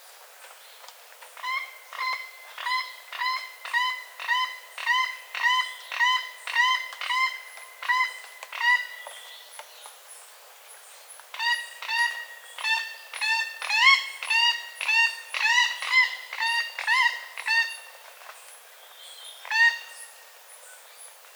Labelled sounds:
Plate-billed Mountain Toucan (Andigena laminirostris)
- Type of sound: song
- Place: Mindo (near Tandayapa), Distrito Metropolitano de Quito, Pichincha, Ecuador
- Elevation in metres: 2400
- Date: 2023-09-21 10:30
- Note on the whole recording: same ind. as XC831161